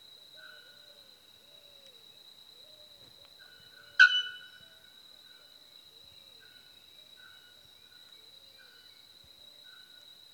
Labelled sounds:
Bare-throated Bellbird (Procnias nudicollis)
- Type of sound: song
- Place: Reserva Natural del Bosque Mbaracayú, Paraguay
- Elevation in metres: 170
- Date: 2014-09-12 06:30